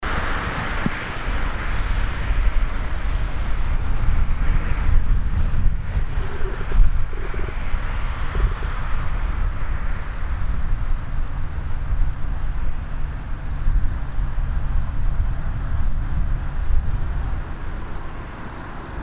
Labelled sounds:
Bohemian Waxwing (Bombycilla garrulus)
- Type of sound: call
- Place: Olsztyn, Olsztyn, warmińsko-mazurskie, Poland
- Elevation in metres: 130
- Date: 2019-03-04 15:00